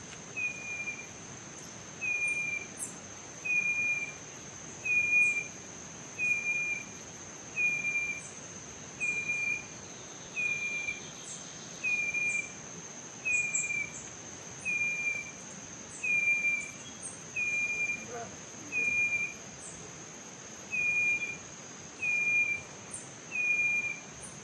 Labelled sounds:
Slaty-capped Shrike-Vireo (Vireolanius leucotis)
- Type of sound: song
- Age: adult
- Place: Lower Valle de Anchicaya, off Valle del Cauca, Colombia
- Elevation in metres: 600
- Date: 2020-12-11 10:00